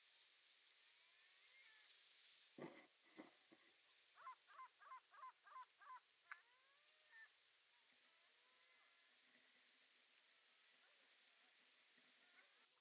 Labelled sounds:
Eurasian Penduline Tit (Remiz pendulinus)
- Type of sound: call
- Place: D779, Étang de Charnier, Étang de Crey, Camargue, France
- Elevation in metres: 0
- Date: 2022-02-12 15:00